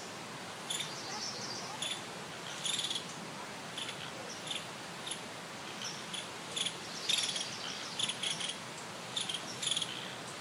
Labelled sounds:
Nuttall's Woodpecker (Dryobates nuttallii)